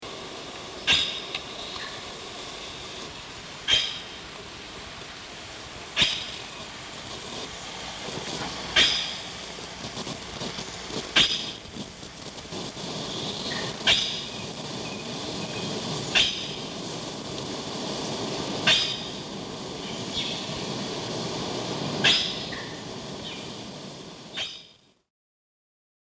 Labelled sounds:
Palawan Peacock-Pheasant (Polyplectron napoleonis)
- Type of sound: call
- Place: Palawan, Philippines